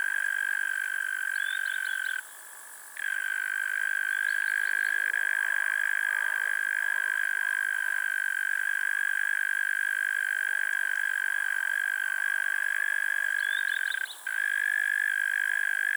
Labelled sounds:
European mole cricket (Gryllotalpa gryllotalpa)
- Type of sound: song